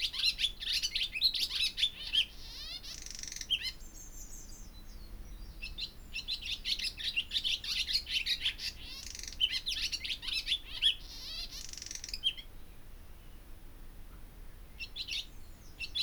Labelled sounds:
Barn Swallow (Hirundo rustica)
- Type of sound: song